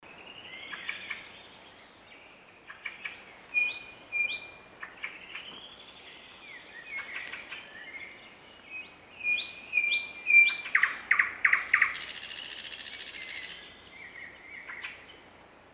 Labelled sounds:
Thrush Nightingale (Luscinia luscinia)
- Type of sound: song
- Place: Karlsvik, Obbola, Västerbottens län, Sweden
- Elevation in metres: 2
- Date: 2019-06-16 23:00